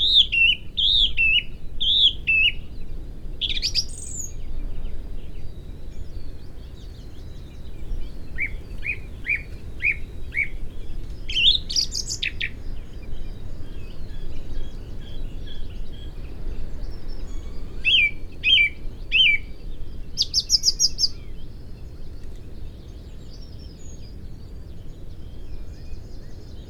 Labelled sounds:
Song Thrush (Turdus philomelos)
- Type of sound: song